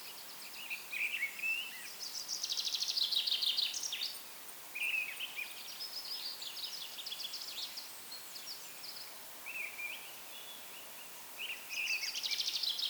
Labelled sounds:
Mistle Thrush (Turdus viscivorus)
- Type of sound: song
- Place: Grande-Rivière Château, Jura, Bourgogne-Franche-Comté, France
- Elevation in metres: 900
- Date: 2021-03-25 06:30